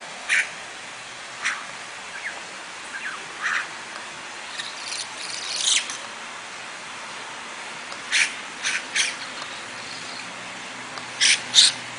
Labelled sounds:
Red-rumped Cacique (Cacicus haemorrhous)
- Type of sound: song
- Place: Vidal Ramos, Santa Catarina, Brazil
- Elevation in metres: 360
- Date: 2012-06-28 14:46